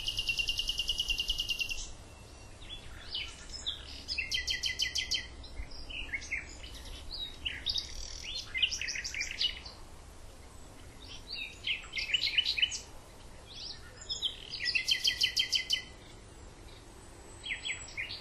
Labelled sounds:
Common Nightingale (Luscinia megarhynchos)
- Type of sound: song